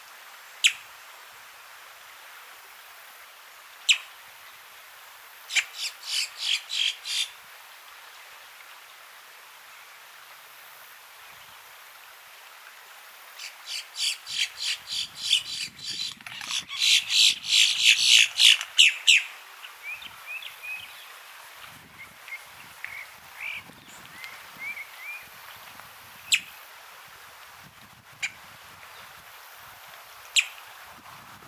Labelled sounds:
Boat-tailed Grackle (Quiscalus major)
- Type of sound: call
- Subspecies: torreyi
- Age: adult
- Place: Yemassee, Hampton County, South Carolina, United States
- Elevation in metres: 10
- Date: 2021-10-13 12:30
- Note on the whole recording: Two individuals calling from small tree, about two meters apart, near pond off Old Shelton Church Road